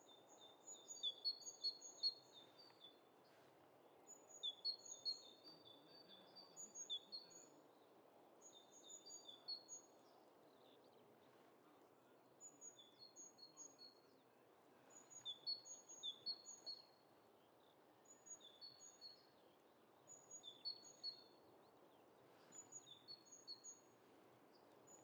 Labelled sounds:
Great Tit (Parus major)
- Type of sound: song